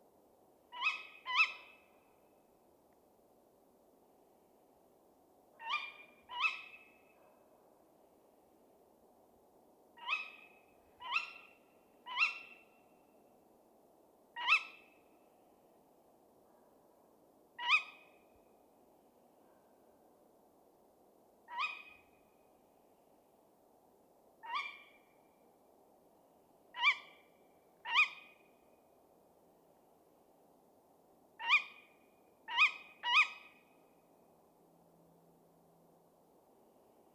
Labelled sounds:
Tawny Owl (Strix aluco)
- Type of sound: call